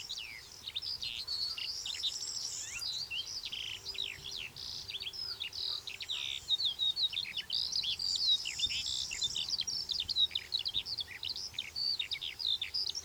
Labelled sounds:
Eurasian Skylark (Alauda arvensis)
- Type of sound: song